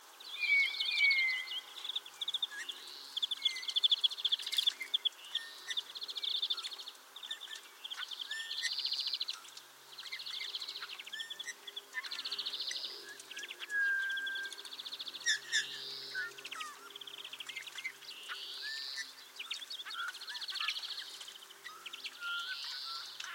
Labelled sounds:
Eurasian Bullfinch (Pyrrhula pyrrhula)
- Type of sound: song
- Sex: male
- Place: Straumsbukta SNI, Norway
- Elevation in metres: 10
- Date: 2018-04-04 17:00
- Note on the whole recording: Zoom F4 Telinga Pro-x PIP. -2C and snow on ground